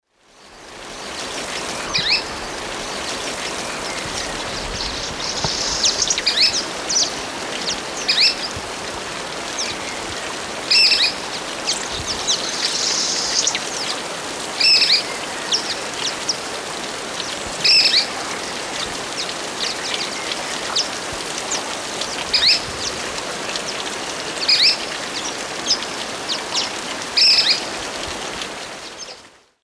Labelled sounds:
Cliff Flycatcher (Hirundinea ferruginea)
- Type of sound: call
- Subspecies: sclateri
- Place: Napo: km 11.6 Narupa-Loreto road, Ecuador
- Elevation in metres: 1350